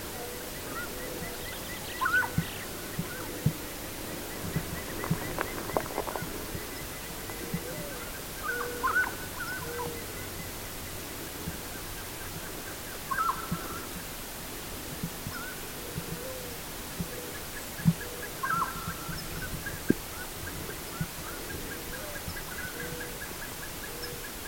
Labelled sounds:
Mountain Quail (Oreortyx pictus)
- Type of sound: call